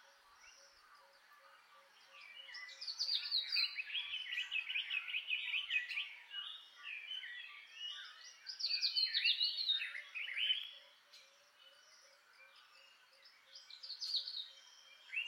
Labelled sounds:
Green Crombec (Sylvietta virens)
- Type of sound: song